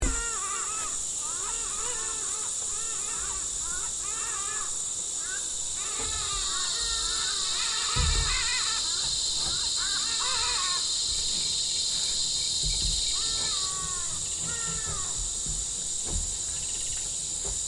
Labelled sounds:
Hadada Ibis (Bostrychia hagedash)
- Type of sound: song
- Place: Lobeke National Park, Gran Savanna, platform, Cameroon
- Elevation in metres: 400
- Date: 2019-03-14 16:00
- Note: Male flying over the savana near the water buffalos. Recording distance was 52 meters